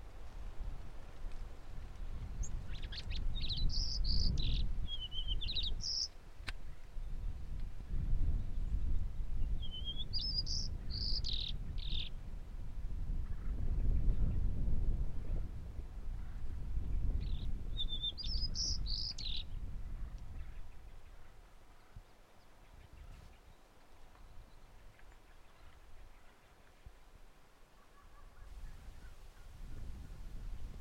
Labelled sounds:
White-crowned Sparrow (Zonotrichia leucophrys)